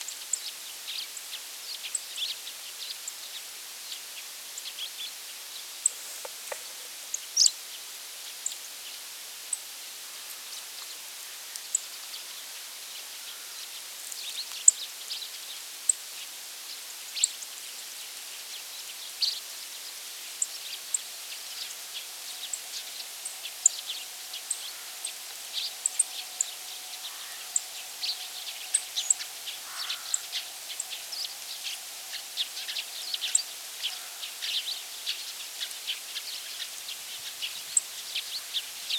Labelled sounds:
Japanese Reed Bunting (Emberiza yessoensis)
- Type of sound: call
- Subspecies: continentalis
- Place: 大宁水库及其东部永定河废弃河道, Beijing, China
- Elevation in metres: 60
- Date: 2023-02-25 11:03
- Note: two of the half a dozen buntings calling on top of low weeds and cockleburs, sometimes moving to another pearch, most in no-breeding plumige but one had obviously darker head